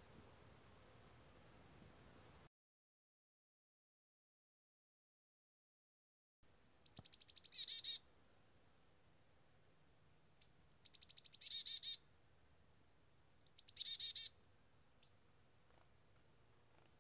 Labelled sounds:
Carolina Chickadee (Poecile carolinensis)